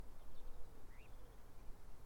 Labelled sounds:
European Nightjar (Caprimulgus europaeus)
- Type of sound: nocturnal flight call
- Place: Great Britain (near Poole), Dorset, England, United Kingdom
- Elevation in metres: 40
- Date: 2020-06-17 20:30
- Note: Unmodified recording using Tascam DR-05x One calling over local heathland